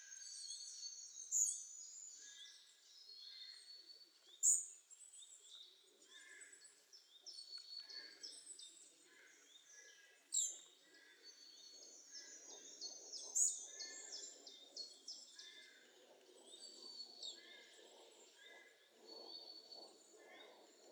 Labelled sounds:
Spotted Flycatcher (Muscicapa striata)
- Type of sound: song